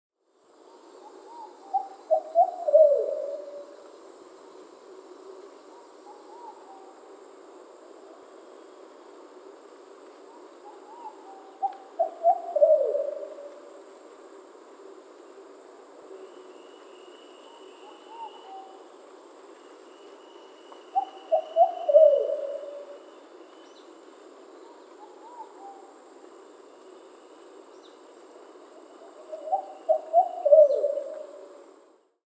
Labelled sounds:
Plumbeous Pigeon (Patagioenas plumbea)
- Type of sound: song
- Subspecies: wallacei
- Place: Mozeskreek area, W Suriname, Suriname
- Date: 2014-03-14 10:30